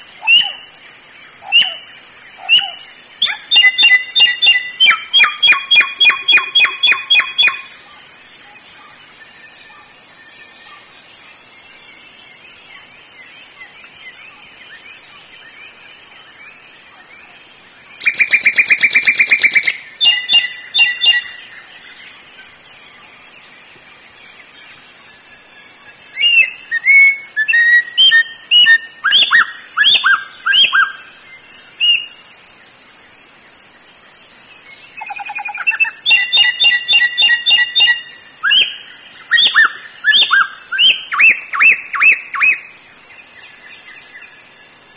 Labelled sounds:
Bare-throated Whistler (Pachycephala nudigula)
- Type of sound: song